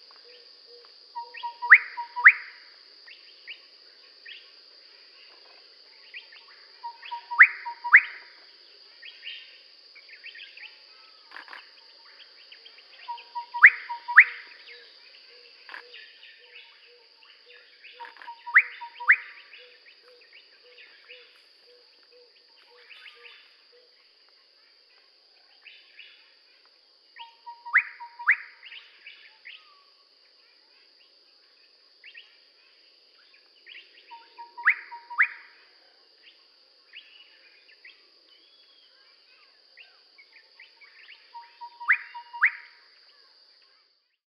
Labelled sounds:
Gorgeous Bushshrike (Telophorus viridis)
- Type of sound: song